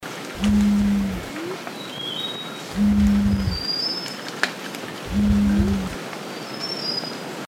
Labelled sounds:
Sombre Pigeon (Cryptophaps poecilorrhoa)
- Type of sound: song
- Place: Sulawesi, Lore Lindu, mid levels, Anaso Trail, North Lore, Poso, Indonesia
- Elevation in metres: 2100
- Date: 2014-08-14 06:48
- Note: One of a pair, calling only 15-20m away. The call is very deep, but not particularly loud. Same bird as XC193894